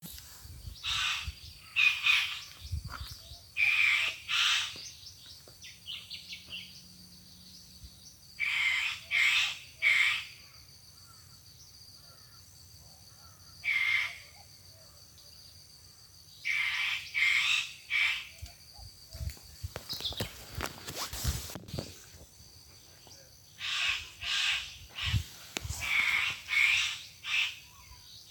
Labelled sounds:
Great Bowerbird (Chlamydera nuchalis)
- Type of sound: call
- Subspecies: nuchalis
- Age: adult
- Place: Rum Jungle, Coomalie Shire, Northern Territory, Australia
- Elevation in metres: 90
- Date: 2021-08-21 08:37